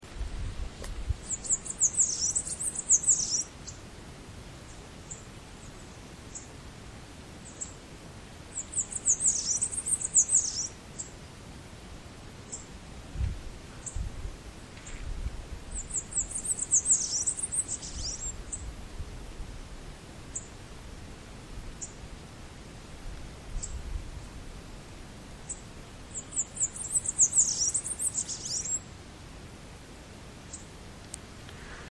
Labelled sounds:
Bananaquit (Coereba flaveola)
- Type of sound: call, song
- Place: Trilha da Figueira, Tavares, Rio Grande do Sul, Brazil
- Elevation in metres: 10
- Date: 2011-09-20 17:00